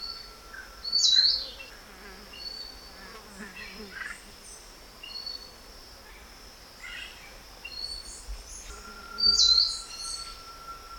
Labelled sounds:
Forest Elaenia (Myiopagis gaimardii)
- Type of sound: call
- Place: Dekma, Santa Cruz, Bolivia
- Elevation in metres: 220
- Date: 2020-10-27 06:57
- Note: high canopy bird